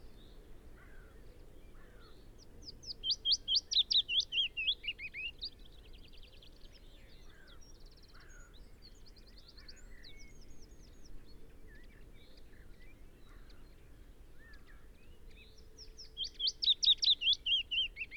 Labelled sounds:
Willow Warbler (Phylloscopus trochilus)
- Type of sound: song
- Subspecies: trochilus
- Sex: male
- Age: adult
- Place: Ryedale District (near Helperthorpe), North Yorkshire, England, United Kingdom
- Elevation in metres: 80
- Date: 2020-04-18 06:13